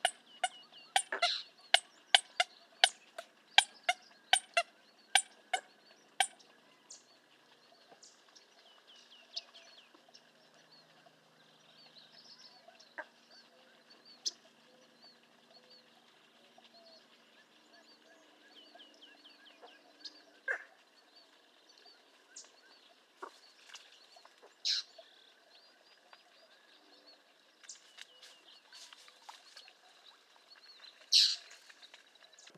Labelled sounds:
Green Kingfisher (Chloroceryle americana)
- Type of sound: call